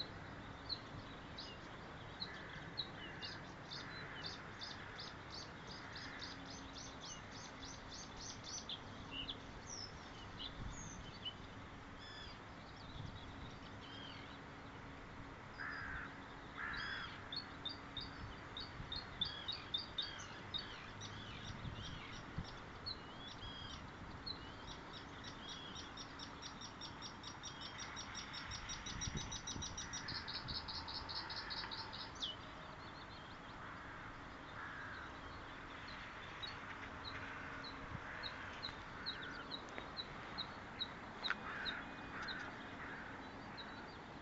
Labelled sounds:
Bluethroat (Luscinia svecica)
- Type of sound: song